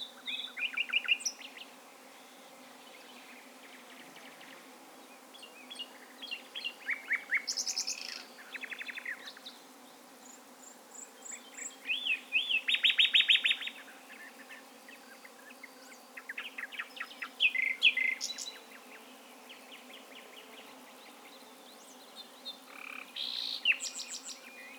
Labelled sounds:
Common Nightingale (Luscinia megarhynchos)
- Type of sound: song